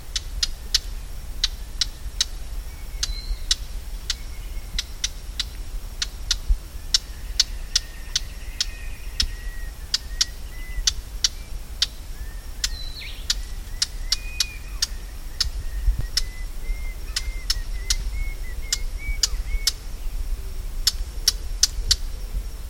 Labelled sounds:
Thick-billed Warbler (Arundinax aedon)
- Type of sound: call
- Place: Mae Ping National Park, Amphoe Li, Lamphun, Thailand
- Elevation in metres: 440
- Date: 2015-01-08 09:00